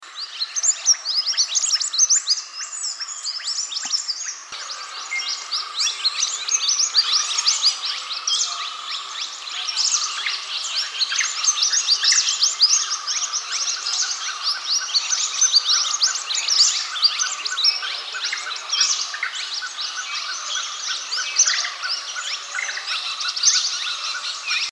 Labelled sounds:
Orange Minivet (Pericrocotus flammeus)
- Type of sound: call
- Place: Thattekad Bird Sanctuary--Urulanthanni, Idukki County, Kerala, India
- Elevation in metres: 60
- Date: 2016-02-01 07:59